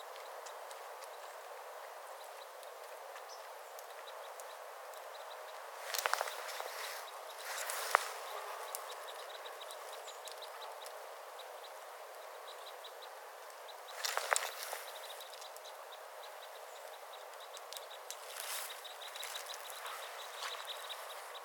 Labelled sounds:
Red Crossbill (Loxia curvirostra)
- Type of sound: call